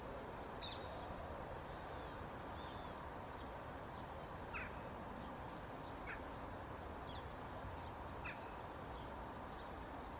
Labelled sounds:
Rose-ringed Parakeet (Psittacula krameri)
- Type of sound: call, flight call
- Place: Brederolaan, Eindhoven, Noord-Brabant, Netherlands
- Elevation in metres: 20
- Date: 2023-02-11 09:42